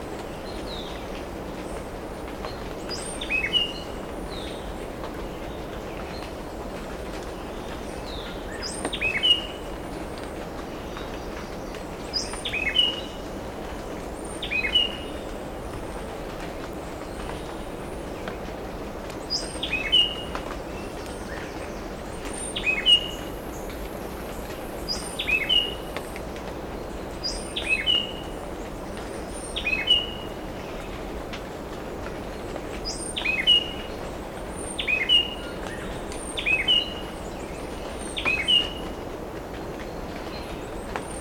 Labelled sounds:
Grey-breasted Wood Wren (Henicorhina leucophrys)